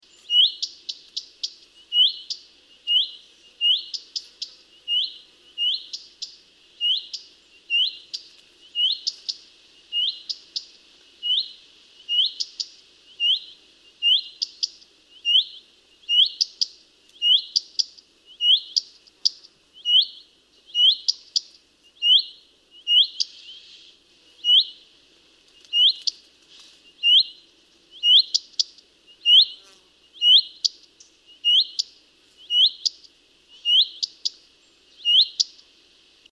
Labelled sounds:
Common Redstart (Phoenicurus phoenicurus)
- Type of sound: alarm call
- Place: Källedalen, Fröstorp, Tibro, Västergötland, Sweden
- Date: 2006-07-20